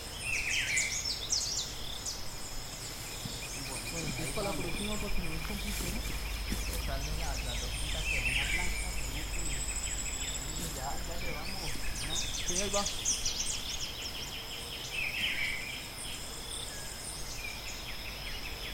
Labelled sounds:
Rufous-browed Peppershrike (Cyclarhis gujanensis)
- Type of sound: song
- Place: Guaduas, Cundinamarca, Colombia
- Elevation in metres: 1400
- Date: 2017-02-11 07:00
- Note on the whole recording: Several individuals (probably 4), singing constantly in a morning chorus at understory of secondary vegetation. Recording distance was 7 meters aprox